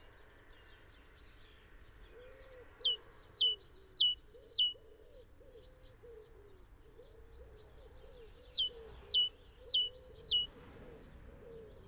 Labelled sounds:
Great Tit (Parus major)
- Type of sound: song